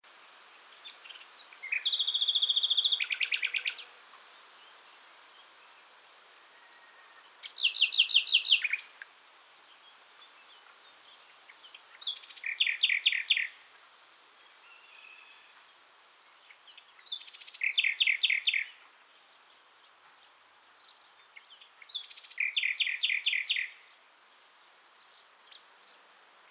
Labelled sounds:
Common Nightingale (Luscinia megarhynchos)
- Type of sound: song
- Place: D, BB, HVL, Wansdorf, Ortsrand, Germany
- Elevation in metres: 40
- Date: 2019-04-30 15:17